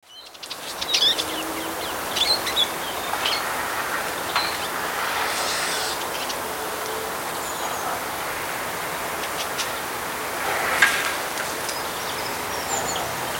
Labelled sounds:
Eurasian Siskin (Spinus spinus)
- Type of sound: call, subsong
- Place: Send, Surrey, England, United Kingdom
- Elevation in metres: 25
- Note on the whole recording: Chatter and subsong of a few birds feeding in Alder trees